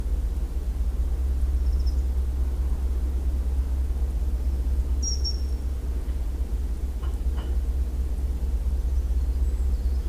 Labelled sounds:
Dunnock (Prunella modularis)
- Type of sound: call
- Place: Nieuwvliet, Sluis, Zeeland, Netherlands
- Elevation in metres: 0
- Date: 2021-10-26 08:07